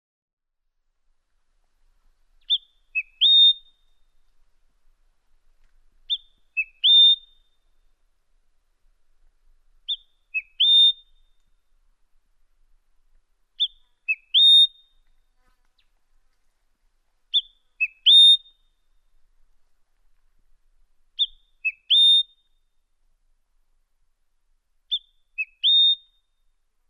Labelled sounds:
Southern Scrub Robin (Drymodes brunneopygia)
- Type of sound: song
- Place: Ikara-Flinders Ranges National Park, South Australia, Australia
- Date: 2023-10-22 17:00